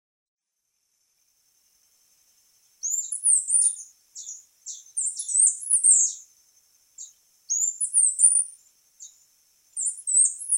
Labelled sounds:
White-browed Brushfinch (Arremon torquatus)
- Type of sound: song
- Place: Serrania de Acambuco (Finca Falcon), Tartagal, Salta, Argentina